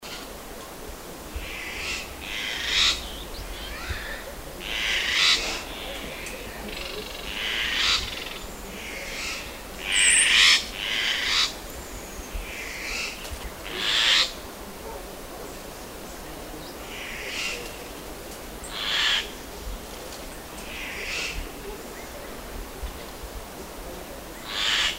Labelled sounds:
Black-headed Jay (Garrulus lanceolatus)
- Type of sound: call
- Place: Jungle Lore Birding Lodge, Pangot, Uttarakhand, India
- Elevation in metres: 2500
- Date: 2011-03-02
- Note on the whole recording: Several birds were seen around the feeders at Jungle Lore Birding Lodge